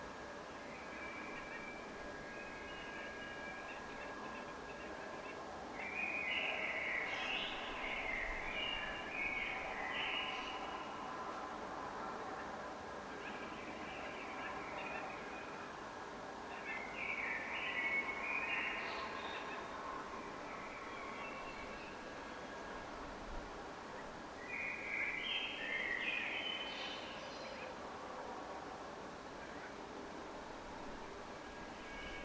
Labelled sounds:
Gull-billed Tern (Gelochelidon nilotica)
- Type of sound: nocturnal flight call
- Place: Burjassot, Valencia, Spain
- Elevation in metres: 40
- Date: 2020-05-02 05:00